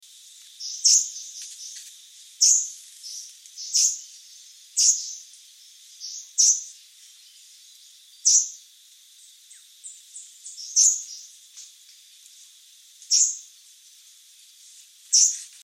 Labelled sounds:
Nelicourvi Weaver (Ploceus nelicourvi)
- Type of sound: Call
- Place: Ranomafana National Park, Madagascar
- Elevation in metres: 1100
- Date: 2010-11-12 11:18